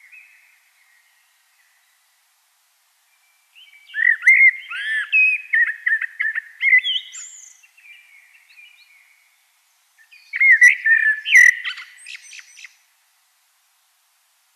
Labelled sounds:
Common Blackbird (Turdus merula)
- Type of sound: song